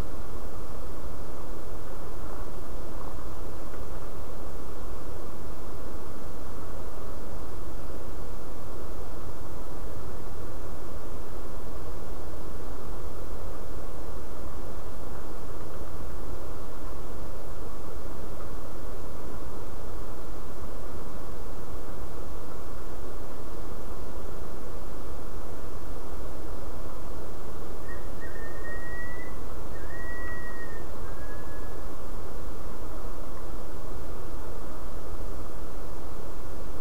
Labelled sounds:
Western Striolated Puffbird (Nystalus obamai)
- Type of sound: song